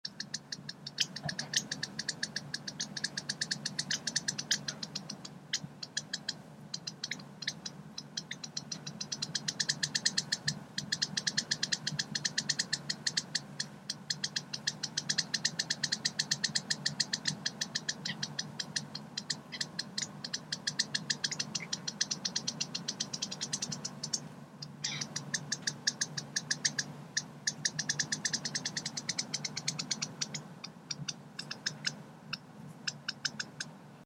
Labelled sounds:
Savi's Warbler (Locustella luscinioides)
- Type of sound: call
- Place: Al Zour, Ahmadi, Kuwait
- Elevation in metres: 10
- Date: 2015-03-11 17:30